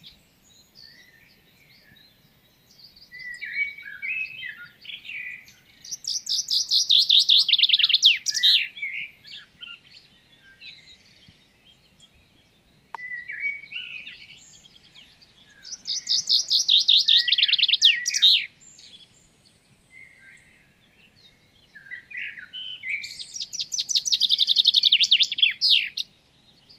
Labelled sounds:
Common Chaffinch (Fringilla coelebs)
- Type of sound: song